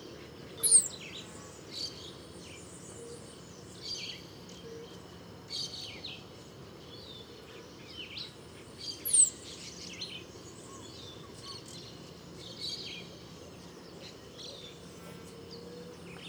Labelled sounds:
Purple Honeycreeper (Cyanerpes caeruleus)
- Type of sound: call
- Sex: male
- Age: adult
- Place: Waqanki Lodge, Peru
- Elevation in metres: 1000
- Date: 2022-11-13 09:30